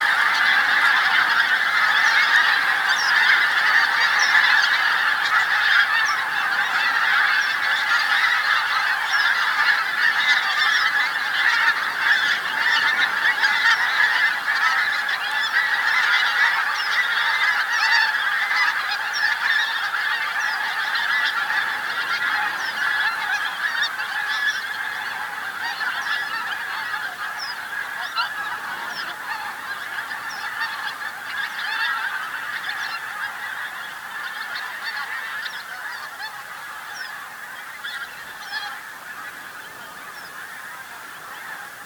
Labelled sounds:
Pink-footed Goose (Anser brachyrhynchus)
- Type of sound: call
- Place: Norfolk, United Kingdom
- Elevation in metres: 20
- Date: 2011-12-11
- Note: calls of a very large flock of birds flying over